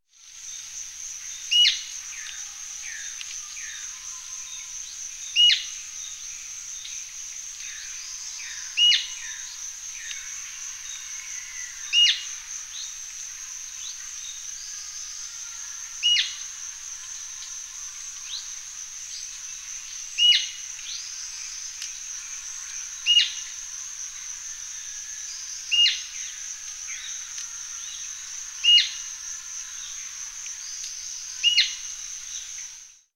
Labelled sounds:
Amazonian Royal Flycatcher (Onychorhynchus coronatus)